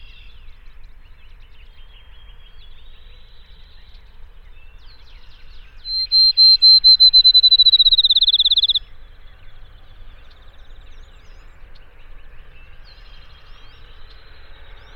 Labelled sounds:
Field Sparrow (Spizella pusilla)
- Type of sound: song